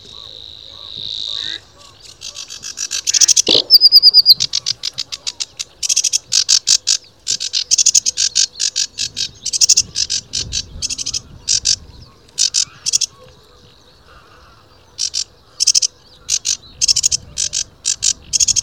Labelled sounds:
Sedge Warbler (Acrocephalus schoenobaenus)
- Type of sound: song